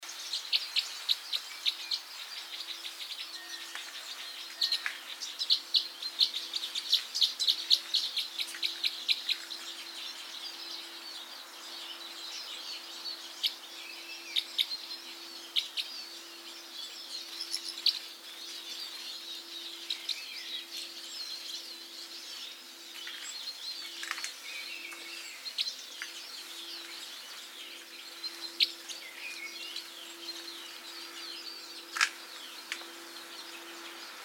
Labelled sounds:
Red Crossbill (Loxia curvirostra)
- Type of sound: call, flight call
- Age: adult
- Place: El Barco de Ávila - Piedrahíta (Alto Tormes y Valle del Corneja) (near Hoyos del Espino), Ávila, Castile and León, Spain
- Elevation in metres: 1400
- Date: 2022-04-04 17:09